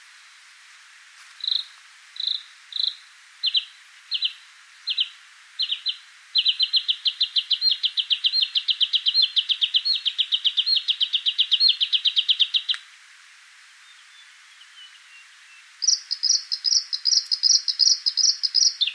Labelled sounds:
Bluethroat (Luscinia svecica)
- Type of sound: song